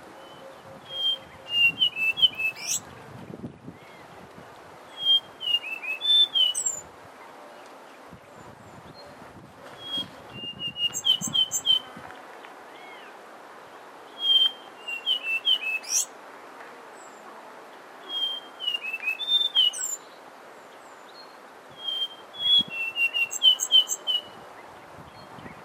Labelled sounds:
Brown Scrub Robin (Cercotrichas signata)
- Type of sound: song